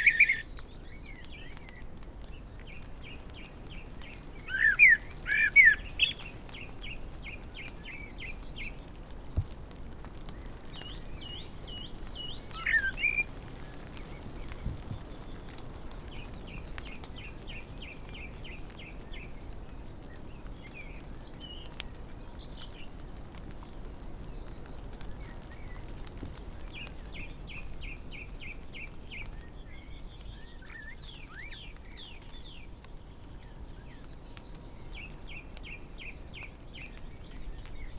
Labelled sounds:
Common Blackbird (Turdus merula)
- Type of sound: song